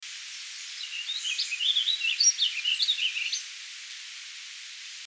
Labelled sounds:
Warbling Vireo (Vireo gilvus)
- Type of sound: song
- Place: Brighton, Adams County, Colorado, United States
- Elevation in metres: 1600
- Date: 2014-07-02 09:53
- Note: This bird sings the song of an "Eastern" Warbling-Vireo, Vireo g. gilvus. It was within 750 meters of a "Western" Warbling-Vireo, XC184977